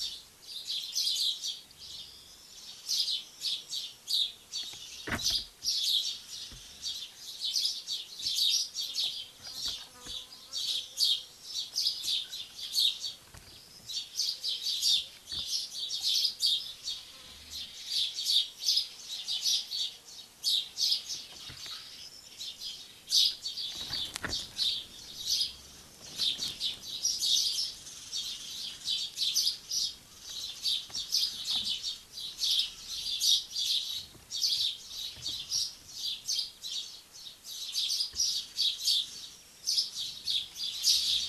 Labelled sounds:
House Sparrow (Passer domesticus)